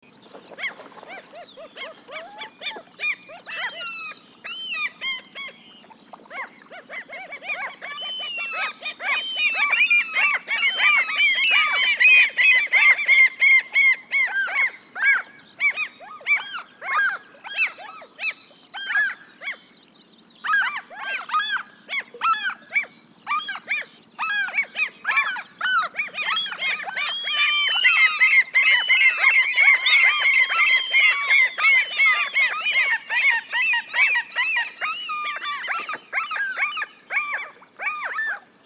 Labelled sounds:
Common Gull (Larus canus)
- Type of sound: call, parades
- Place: Kerry, Kerry, Ireland
- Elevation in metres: 70
- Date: 1999-05-21 17:00